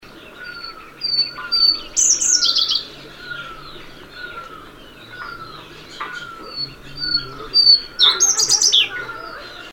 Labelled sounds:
Indian Blue Robin (Larvivora brunnea)
- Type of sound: song
- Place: Sattal, Nainital, Uttarakhand, India
- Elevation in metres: 1300
- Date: 2013-05-10 10:00